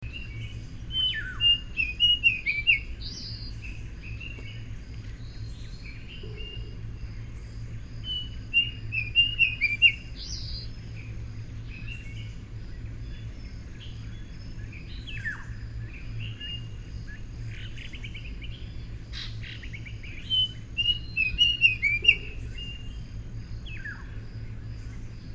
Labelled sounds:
Pale Blue Flycatcher (Cyornis unicolor)
- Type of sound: song
- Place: Digboi Oilfields, Assam, India
- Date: 2006-03-27